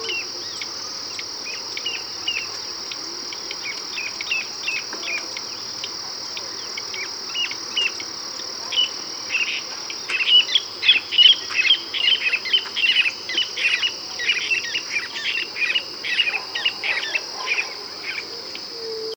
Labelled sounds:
Orange-breasted Thornbird (Phacellodomus ferrugineigula)